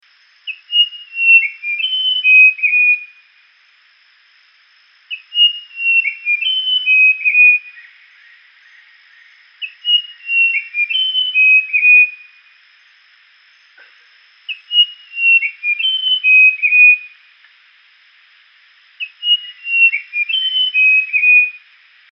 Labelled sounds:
Rusty Mouse-warbler (Origma murina)
- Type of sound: song
- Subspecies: capitalis
- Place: Batanta Island, Indonesia
- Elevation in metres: 40
- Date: 2009-08-03